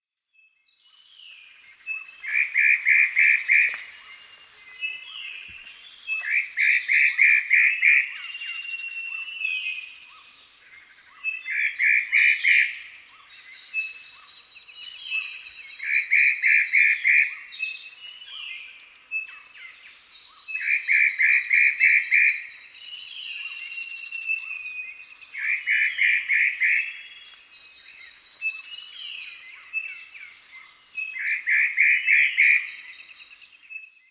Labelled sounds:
Spot-breasted Parrotbill (Paradoxornis guttaticollis)
- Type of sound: song
- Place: Doi Pha Hom Pok National Park, Fang, Chiang Mai, Thailand
- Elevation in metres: 1700
- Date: 2016-03-03 08:30